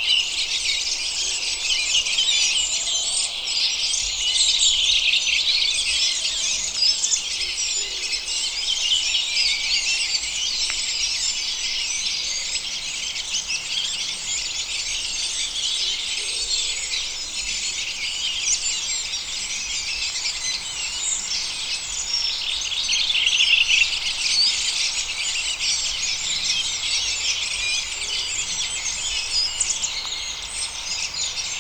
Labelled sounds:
Redwing (Turdus iliacus)
- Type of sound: call